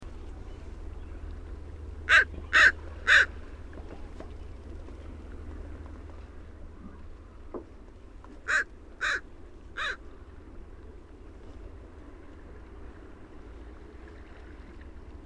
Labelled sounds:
American Crow (Corvus brachyrhynchos)
- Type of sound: call
- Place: Island View Beach, Central Saanich, Vancouver Island, BC, Canada
- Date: 2013-03-30 09:12